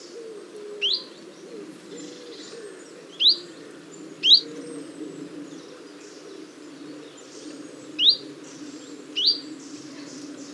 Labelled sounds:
Common Chiffchaff (Phylloscopus collybita)
- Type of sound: call
- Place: Layer Breton Hall (near Layer Breton), Essex, England, United Kingdom
- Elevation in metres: 20
- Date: 2022-08-29 07:00
- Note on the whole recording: The location was an area of trees adjacent to a reservoir in Essex, UK. Many thanks to Dominique Guillerme for identifying the background species, long-tailed tit